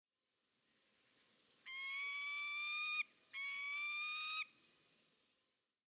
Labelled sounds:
Peregrine Falcon (Falco peregrinus)
- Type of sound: call
- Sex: male
- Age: adult
- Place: Ribera d'Ebre (near Riba-roja d'Ebre), Tarragona, Catalonia, Spain
- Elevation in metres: 70
- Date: 2024-03-10 13:19